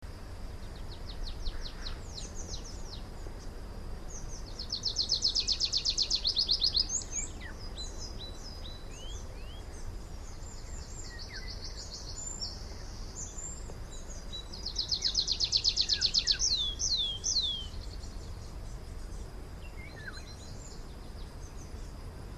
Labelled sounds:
Tree Pipit (Anthus trivialis)
- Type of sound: song
- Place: Donões, Montalegre, Vila Real, Portugal
- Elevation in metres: 950
- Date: 2018-07-07 10:58